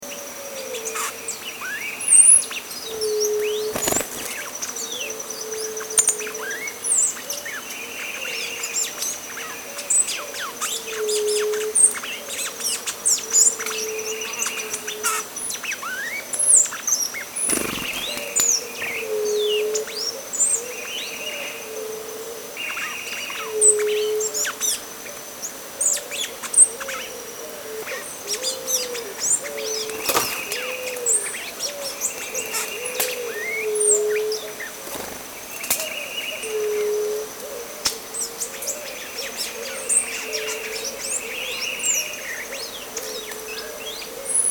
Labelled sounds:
Black-goggled Tanager (Trichothraupis melanops)
- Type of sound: call, song
- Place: Campo Mourao, Paraná., Brazil
- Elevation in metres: 600
- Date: 2013-02-28 17:00
- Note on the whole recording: Stereo microphone ( Tascam Dr-05) hidden in bushes, very close to the bird